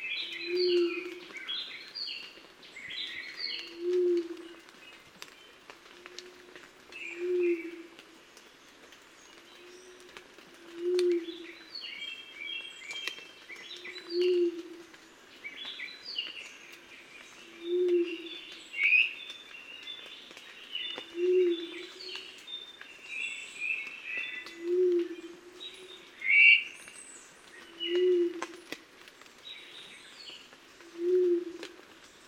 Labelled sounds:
White-faced Quail-Dove (Zentrygon albifacies)
- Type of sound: song